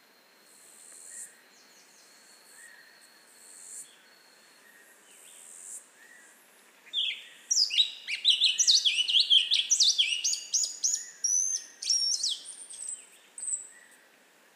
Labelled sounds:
Yellow-legged Thrush (Turdus flavipes)
- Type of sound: song